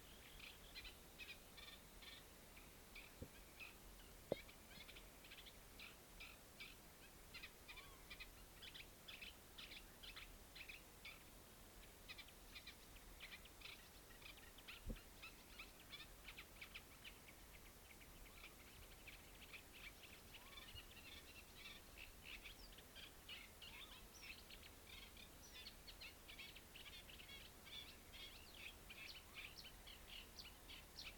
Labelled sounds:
Eurasian Reed Warbler (Acrocephalus scirpaceus)
- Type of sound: song